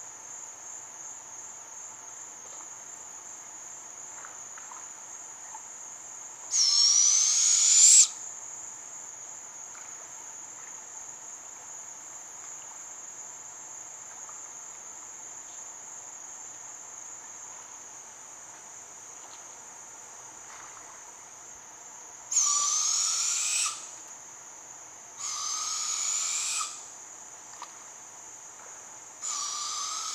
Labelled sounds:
Barred Owl (Strix varia)
- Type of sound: begging call